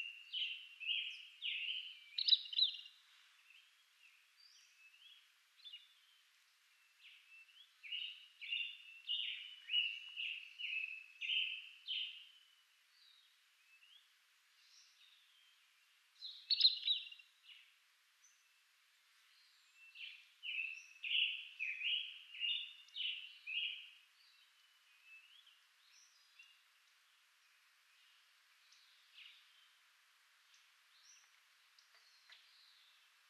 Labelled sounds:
Buff-breasted Flycatcher (Empidonax fulvifrons)
- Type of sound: song phrases